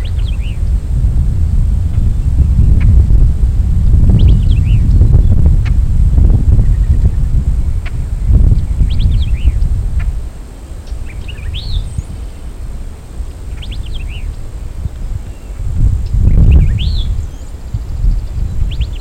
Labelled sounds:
White-eyed Vireo (Vireo griseus)
- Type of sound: song